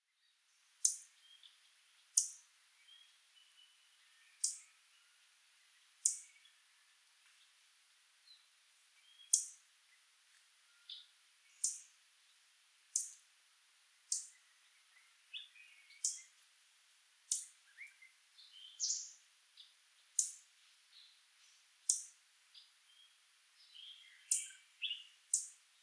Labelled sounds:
Asian Stubtail (Urosphena squameiceps)
- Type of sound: call
- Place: Konglor valley, Ban Gnang, Khammouane, Laos
- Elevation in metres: 200
- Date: 2022-12-28 07:45
- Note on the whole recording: Single ind. calling while feeding on ground in forest besides trail